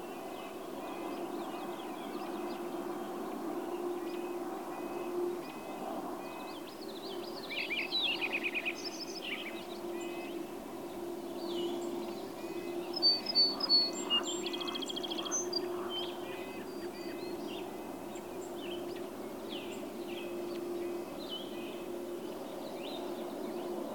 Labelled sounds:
Lincoln's Sparrow (Melospiza lincolnii)
- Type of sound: song